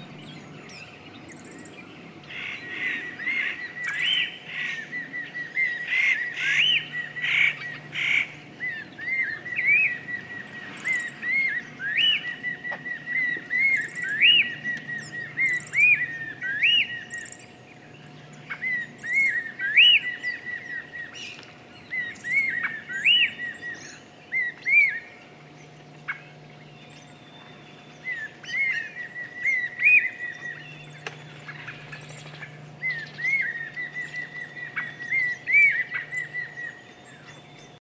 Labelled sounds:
Plain Laughingthrush (Pterorhinus davidi)
- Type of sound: song